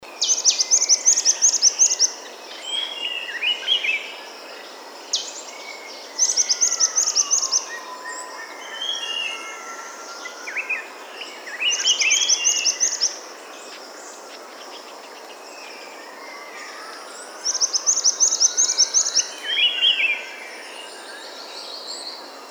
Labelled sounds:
Bar-winged Flycatcher-shrike (Hemipus picatus)
- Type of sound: song
- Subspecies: picatus
- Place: Cát Tiên National Park, Tân Phú, Dong Nai, Vietnam
- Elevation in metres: 140
- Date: 2014-03-14 06:04